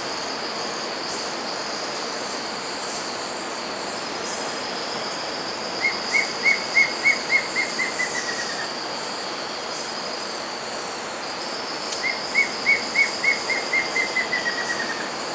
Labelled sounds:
Spot-breasted Antvireo (Dysithamnus stictothorax)
- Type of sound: song